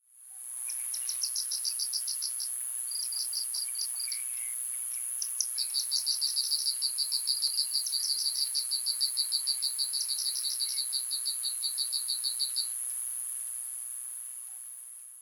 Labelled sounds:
Plain Prinia (Prinia inornata)
- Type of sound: song
- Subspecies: herberti
- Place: That Luang lake & fields, Vientiane Prefecture, Laos
- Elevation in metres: 170
- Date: 2023-10-04 07:00
- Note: Two birds (pair?) singing/duetting